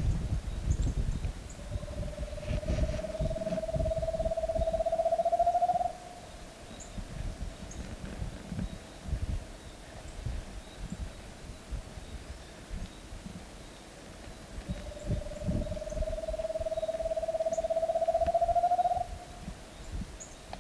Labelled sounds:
Undulated Antpitta (Grallaria squamigera)
- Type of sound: song